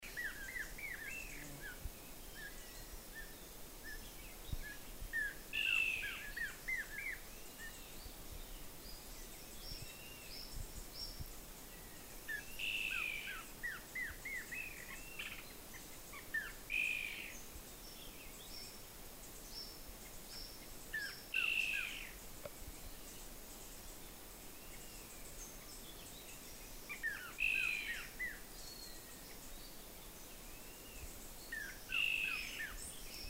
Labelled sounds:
Riparian Antbird (Cercomacroides fuscicauda)
- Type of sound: call, song
- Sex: female, male
- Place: Leticia. Amazonas, Colombia
- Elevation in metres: 180
- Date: 2010-11-11 6:20